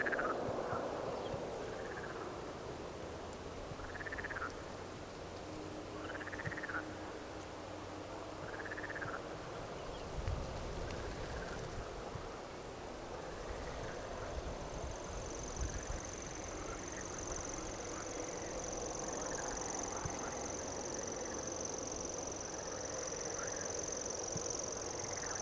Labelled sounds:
Common Grasshopper Warbler (Locustella naevia)
- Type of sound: song